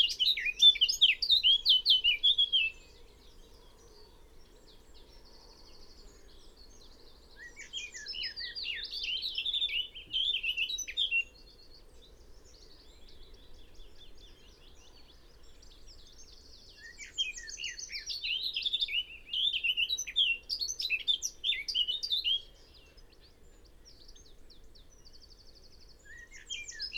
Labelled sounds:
Eurasian Blackcap (Sylvia atricapilla)
- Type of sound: song